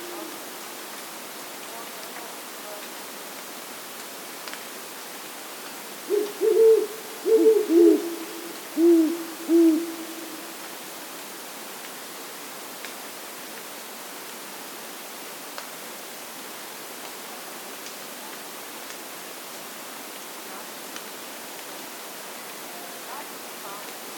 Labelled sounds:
Great Horned Owl (Bubo virginianus)